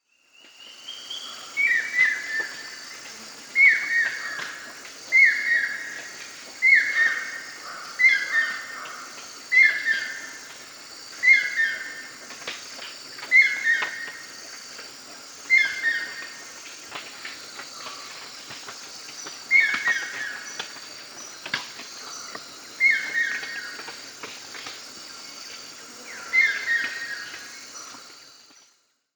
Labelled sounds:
Stork-billed Kingfisher (Pelargopsis capensis)
- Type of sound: song
- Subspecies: malaccensis
- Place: Ulu Muda, Kedah (nr Earth Lodge), Malaysia
- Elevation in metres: 120
- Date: 2018-03-21 19:00